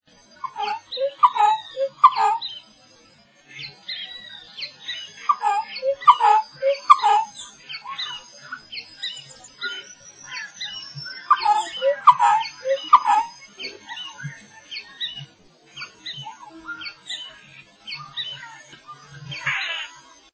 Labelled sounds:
Solitary Cacique (Cacicus solitarius)
- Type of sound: call
- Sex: female, male
- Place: Reserva Iberá, San Martín Department, Corrientes, argentina, Argentina
- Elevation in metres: 70
- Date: 1999-09-25 19:30
- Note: Calls of a cacique pair. The female was building a nest